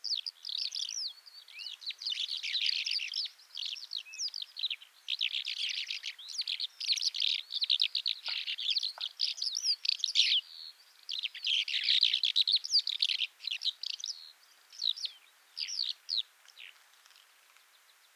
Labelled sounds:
Eurasian Skylark (Alauda arvensis)
- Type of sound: song
- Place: Stolowe Mts. National Park (near Kudowa-Zdrój), Kłodzko County, Lower Silesian Voivodeship, Poland
- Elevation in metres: 750
- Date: 2020-06-23 12:00
- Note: meadow, 2 ex. aggressive behaviour